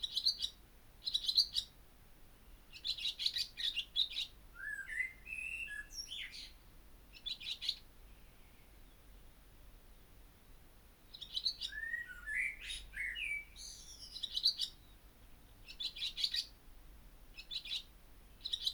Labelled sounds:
Barn Swallow (Hirundo rustica)
- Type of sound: song